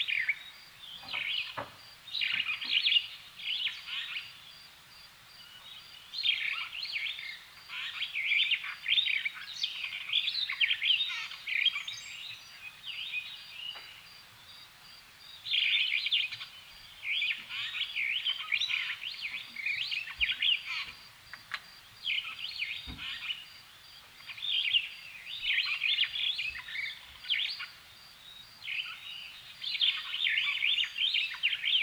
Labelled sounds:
Superb Starling (Lamprotornis superbus)
- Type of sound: call